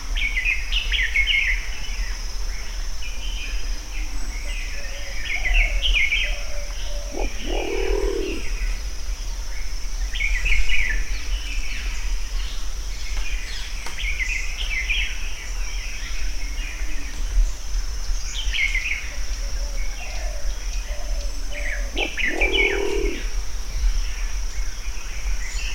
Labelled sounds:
Green Imperial Pigeon (Ducula aenea)
- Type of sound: call